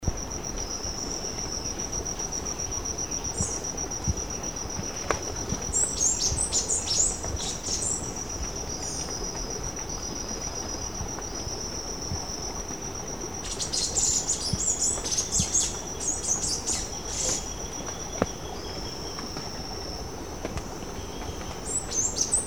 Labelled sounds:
Dusky-faced Tanager (Mitrospingus cassinii)
- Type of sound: song
- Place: 2.7km E Alto Tambo, Esmeraldas, Ecuador
- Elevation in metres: 890
- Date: 1997-07-30 06:40
- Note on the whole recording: Natural song of visually confirmed bird